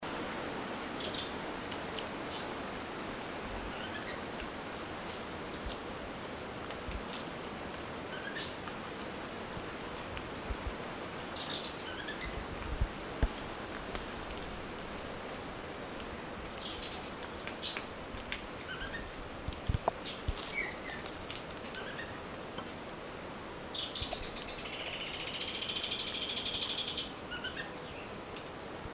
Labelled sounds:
Trilling Gnatwren (Ramphocaenus melanurus)
- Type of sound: call, song
- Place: Campo Verde, Tumbes, Peru
- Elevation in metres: 750
- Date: 2009-06-11 09:00
- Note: Natural vocalizations (chatter and 'chit' notes, with a song at end of cut) from an unseen bird in semi-deciduous forest